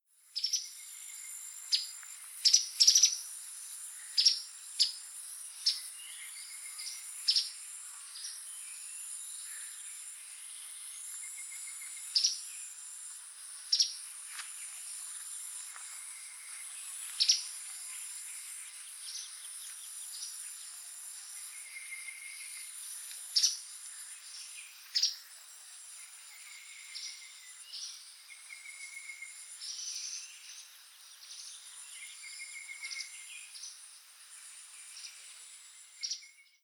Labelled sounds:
Streaked Spiderhunter (Arachnothera magna)
- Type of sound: call
- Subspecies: pagodarum
- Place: Fraser's Hill, Pahang, Malaysia
- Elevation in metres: 1220
- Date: 1988-02-14 12:30
- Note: calls of three birds in fruiting-tree